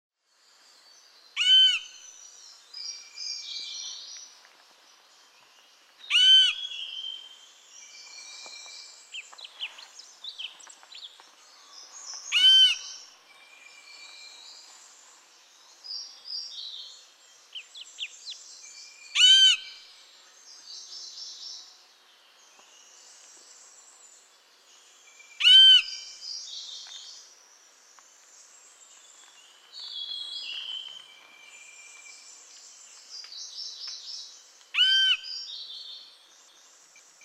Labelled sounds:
Lesser Yellownape (Picus chlorolophus)
- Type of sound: call
- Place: Eagle Nest, Bompu camp area, Arrunachal Pradesh, India
- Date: 2018-04-01 09:00